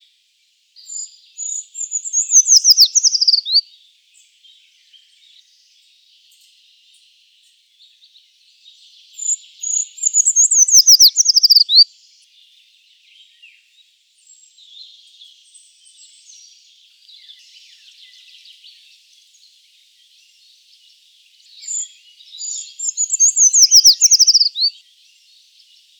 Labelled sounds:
Eurasian Treecreeper (Certhia familiaris)
- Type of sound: song
- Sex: male
- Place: Teliţa, Comuna Frecăței, Județul Tulcea, Romania
- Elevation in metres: 170
- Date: 2014-05-03 19:30